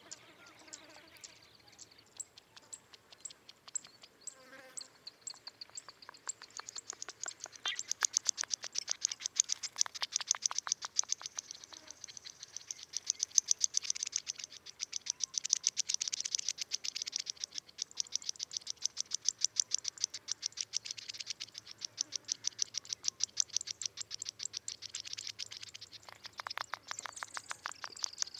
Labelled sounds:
Madagascar Cisticola (Cisticola cherina)
- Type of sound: song